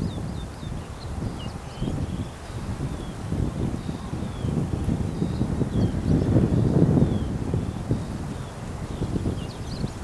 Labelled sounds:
Eurasian Skylark (Alauda arvensis)
- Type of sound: song